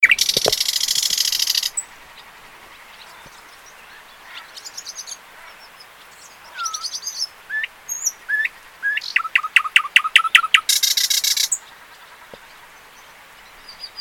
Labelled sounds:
Thrush Nightingale (Luscinia luscinia)
- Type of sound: song
- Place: Äspet Nature Reserve, Sweden
- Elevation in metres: 0
- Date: 2019-05-18 08:30